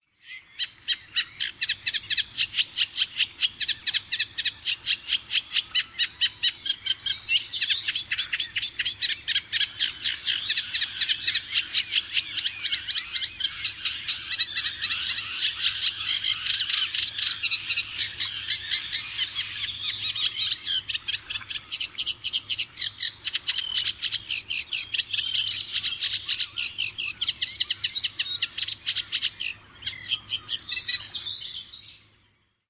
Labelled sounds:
Eurasian Reed Warbler (Acrocephalus scirpaceus)
- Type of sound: song
- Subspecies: scirpaceus
- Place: Hiu, Uusikaupunki, Southwest Finland, Finland
- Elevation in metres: 0
- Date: 2007-07-03 07:00